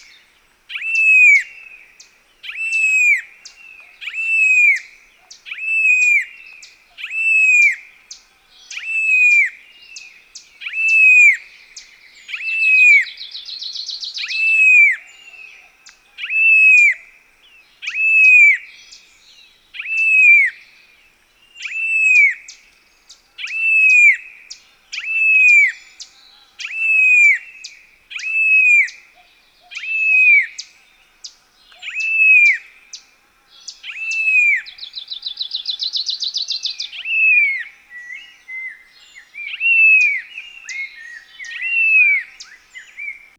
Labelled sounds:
Chestnut-sided Shrike-Vireo (Vireolanius melitophrys)
- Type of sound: song